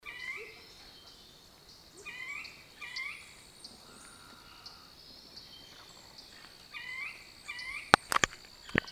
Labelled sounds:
Ruddy Foliage-gleaner (Clibanornis rubiginosus)
- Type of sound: call
- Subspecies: umbrinus
- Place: Parque Nacional La Muralla, Olancho, Honduras
- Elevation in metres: 900
- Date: 2015-09-17 06:30